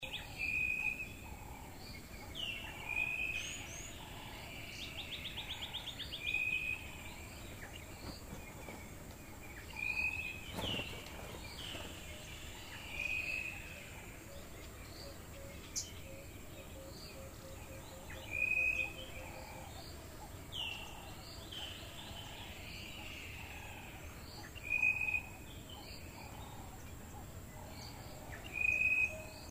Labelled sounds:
Brubru (Nilaus afer)
- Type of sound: call
- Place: Hoedspruit, South Africa
- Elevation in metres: 523
- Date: 2008-12-22 05:45